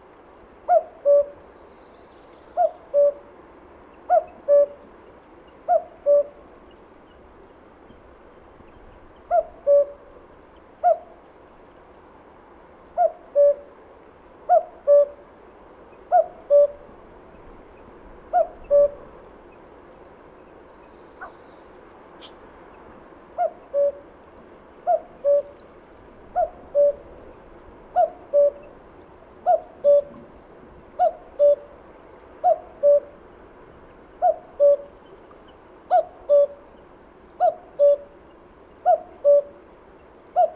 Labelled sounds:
Common Cuckoo (Cuculus canorus)
- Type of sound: call